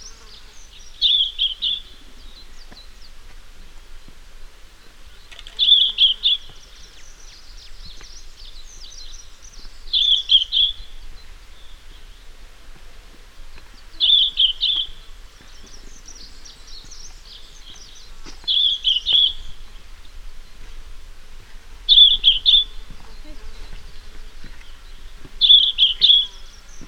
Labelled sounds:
Himalayan Bluetail (Tarsiger rufilatus)
- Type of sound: song